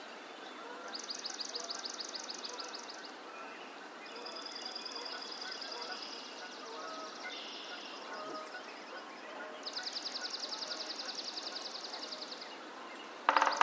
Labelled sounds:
Yellow-bellied Sapsucker (Sphyrapicus varius)
- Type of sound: drumming